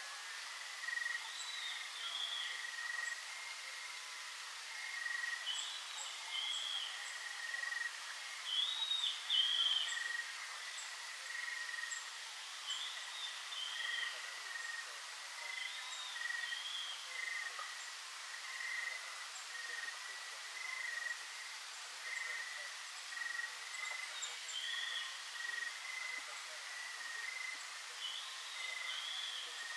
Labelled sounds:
Montane Nightjar (Caprimulgus poliocephalus)
- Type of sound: song